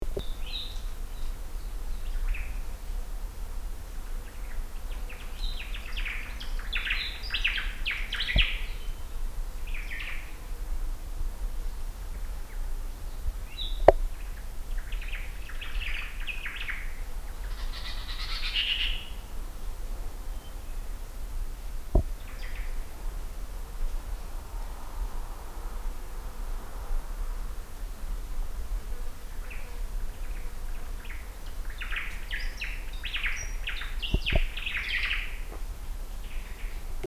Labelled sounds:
Omao (Myadestes obscurus)
- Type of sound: song
- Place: Upper Waiakea Forest Reserve (near Hilo), Hawaii County, Hawaii, United States
- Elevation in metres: 1600
- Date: 2014-08-10 07:00